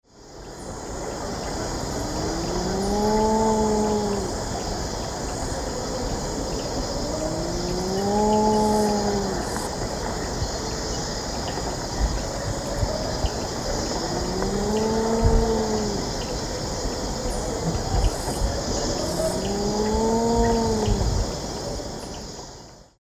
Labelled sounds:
Rufescent Tiger Heron (Tigrisoma lineatum)
- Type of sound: calls
- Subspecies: lineatum
- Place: Orellana: 'Maxus' road km 52 (Río Tiputini bridge), Ecuador
- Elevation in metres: 240